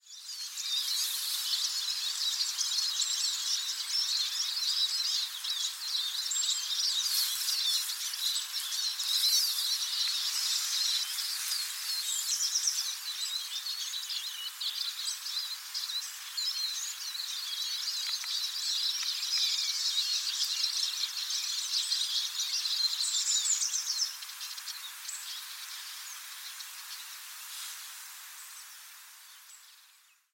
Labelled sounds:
Eurasian Siskin (Spinus spinus)
- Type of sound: song
- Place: Genneper Parken, Eindhoven, Noord-Brabant, Netherlands
- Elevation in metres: 20
- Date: 2023-02-01 10:38